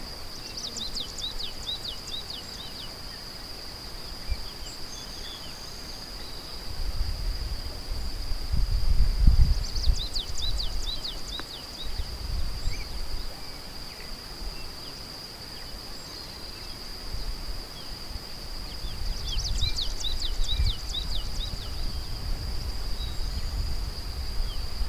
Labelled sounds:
Stripe-tailed Yellow Finch (Sicalis citrina)
- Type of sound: flight call, song
- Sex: male
- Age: adult
- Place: Passos Maia, State of Santa Catarina, Brazil
- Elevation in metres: 1100
- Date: 2024-02-08 07:02